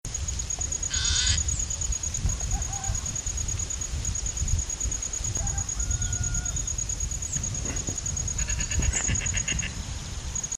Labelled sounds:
Snail Kite (Rostrhamus sociabilis)
- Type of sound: call, song
- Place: Aracruz, Espirito Santo, Brazil
- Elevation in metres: 60
- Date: 2013-02-04 09:30